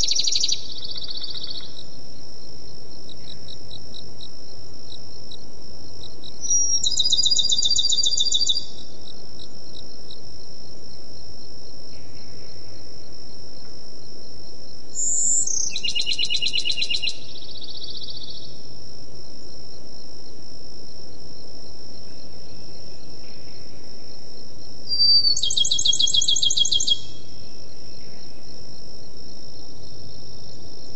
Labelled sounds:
Bachman's Sparrow (Peucaea aestivalis)
- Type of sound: song